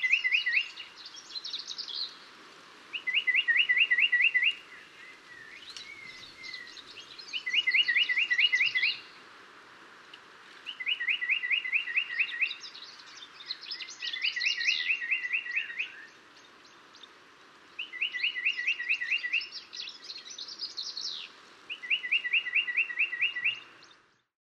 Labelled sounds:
Olive Bushshrike (Chlorophoneus olivaceus)
- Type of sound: song